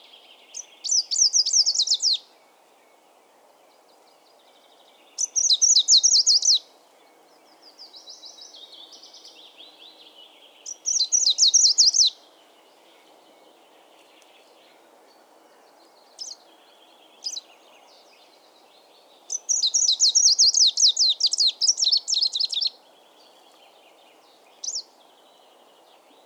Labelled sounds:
Greenish Warbler (Phylloscopus trochiloides)
- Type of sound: call, song
- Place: Holmögadd, Västerbottens län, Sweden
- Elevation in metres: 0
- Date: 2018-05-19 05:00